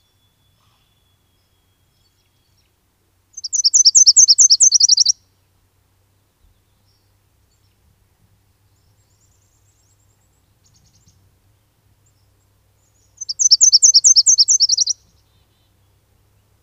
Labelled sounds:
Nashville Warbler (Leiothlypis ruficapilla)
- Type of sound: song